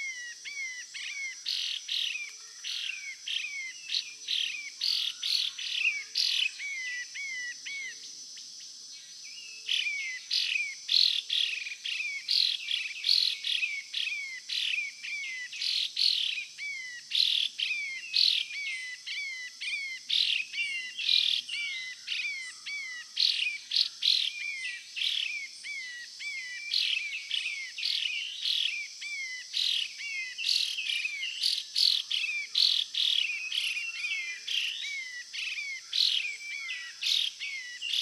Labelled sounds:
Ferruginous Babbler (Pellorneum bicolor)
- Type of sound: call